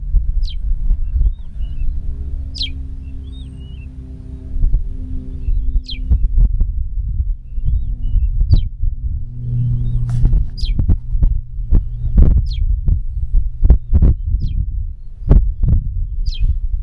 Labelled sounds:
Kenya Sparrow (Passer rufocinctus)
- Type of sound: call
- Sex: male
- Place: Nairobi National Park, Kenya
- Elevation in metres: 1540
- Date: 2023-04-01 09:30